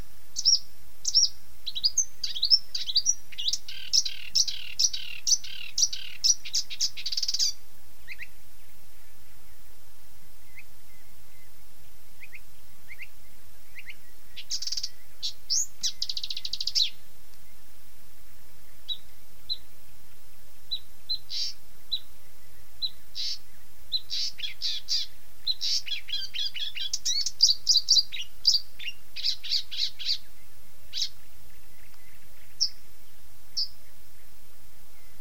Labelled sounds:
Marsh Warbler (Acrocephalus palustris)
- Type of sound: song